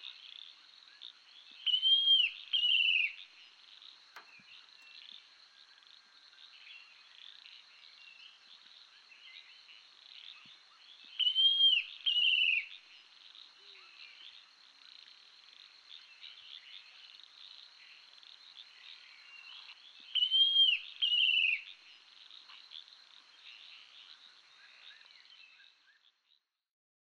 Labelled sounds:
Montane Nightjar (Caprimulgus poliocephalus)
- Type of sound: song
- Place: Plains around Chelinda, Nyika NP, Malawi
- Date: 2017-12-11 04:30